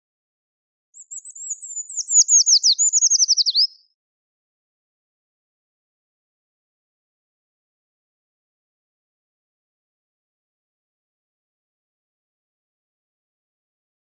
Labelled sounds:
Eurasian Treecreeper (Certhia familiaris)
- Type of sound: song
- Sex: male
- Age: adult
- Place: Gmina Kampinos (near Kampinos), warszawski zachodni, mazowieckie, Poland
- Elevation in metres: 90
- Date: 2014-02-21 11:00